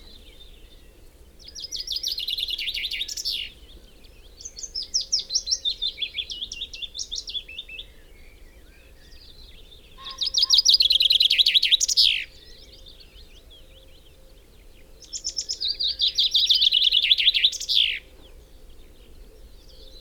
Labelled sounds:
Common Chaffinch (Fringilla coelebs)
- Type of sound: song